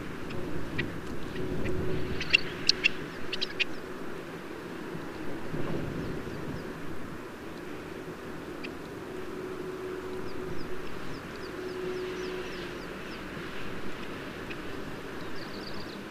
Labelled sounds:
Rock Partridge (Alectoris graeca)
- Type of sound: calls / song